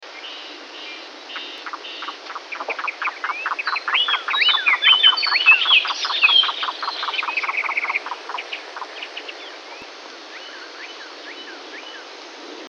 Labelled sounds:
Yellow-billed Cuckoo (Coccyzus americanus)
- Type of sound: call
- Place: Anahuac, Chambers County, Texas, United States
- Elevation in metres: 0
- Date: 2018-05-21
- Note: 300 Hz highpass, 5000 Hz lowpass, volume maximized